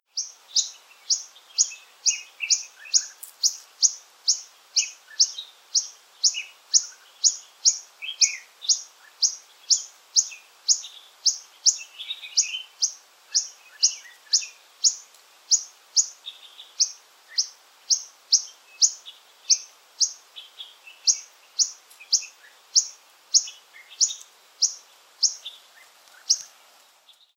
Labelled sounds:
Chinese Leaf Warbler (Phylloscopus yunnanensis)
- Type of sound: call
- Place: Hong Kong, Tai Po District, New Territories, China
- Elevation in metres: 110
- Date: 2020-11-16 12:30
- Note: A bird seen inside bamboo, species confirm by call. Recording Edited by Geoff Carey